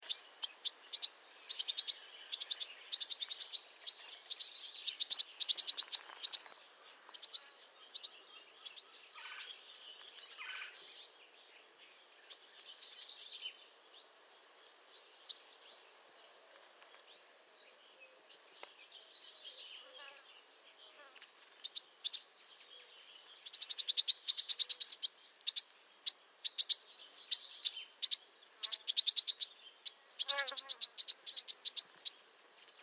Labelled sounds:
Lucy's Warbler (Leiothlypis luciae)
- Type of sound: begging call
- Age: juvenile
- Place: San Bernardino National Wildlife Refuge, Cochise County, Arizona, United States
- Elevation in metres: 1100
- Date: 2020-07-03 12:29
- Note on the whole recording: family group of four including begging, fledged juveniles; 1-2 m up inside mesquites; different from recorded earlier